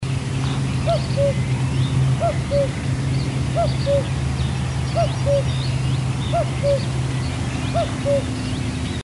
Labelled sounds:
Common Cuckoo (Cuculus canorus)
- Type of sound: song
- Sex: male
- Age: adult
- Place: Porsemosen, Denmark
- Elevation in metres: 10
- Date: 2011-07-08 03:50
- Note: After playback. Collected (ZMUC)